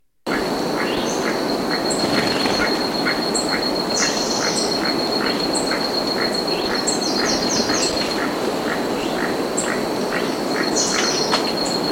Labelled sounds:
White-throated Toucanet (Aulacorhynchus albivitta)
- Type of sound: song
- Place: PNN Picachos, San vicente del Caguán, Caquetá, Colombia
- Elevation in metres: 1300